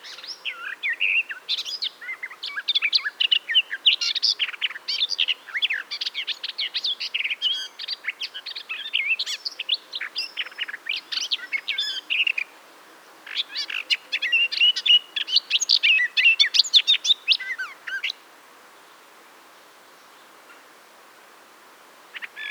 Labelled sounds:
Garden Warbler (Sylvia borin)
- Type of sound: song